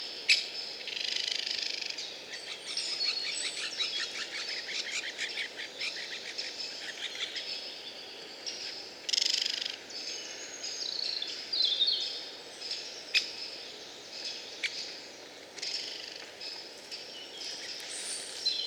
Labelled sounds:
Great Spotted Woodpecker (Dendrocopos major)
- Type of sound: alarm call, call, flight call, interaction calls, rattles
- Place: Ville-d'Avray, Hauts-de-Seine, Île-de-France, France
- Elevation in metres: 130
- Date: 2020-03-20 06:30